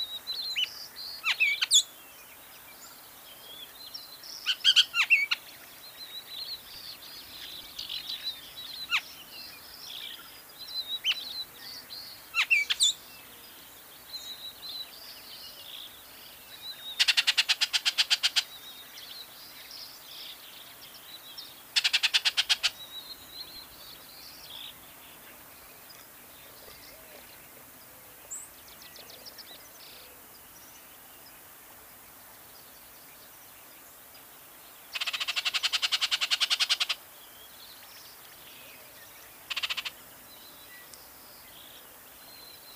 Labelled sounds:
Bullock's Oriole (Icterus bullockii)